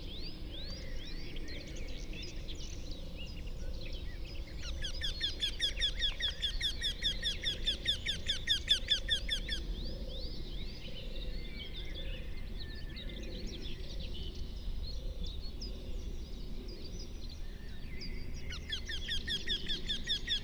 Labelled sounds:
Eurasian Wryneck (Jynx torquilla)
- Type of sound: song
- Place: VIELSALM Route de Saint-Vith (near Vielsalm), Luxembourg, Région Wallonne, Belgium
- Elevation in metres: 360
- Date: 2023-05-09 09:30